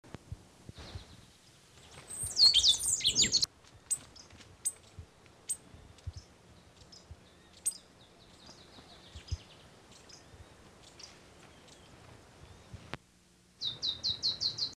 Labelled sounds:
Pale-naped Brushfinch (Atlapetes pallidinucha)
- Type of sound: song
- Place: Fusagasuga, Vereda San Miguel, cerca al nacimiento del rio Chocho, Colombia
- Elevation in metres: 2560
- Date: 2006-12-12 06:20